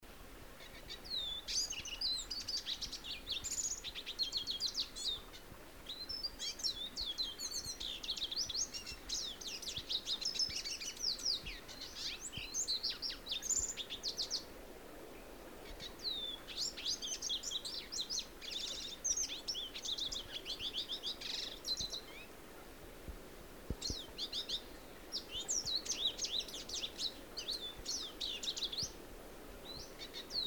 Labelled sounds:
Lesser Goldfinch (Spinus psaltria)
- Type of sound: song
- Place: Los Manzanos, Sierra San Pedro Martir, Baja California, Mexico
- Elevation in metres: 1700
- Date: 2006-05-09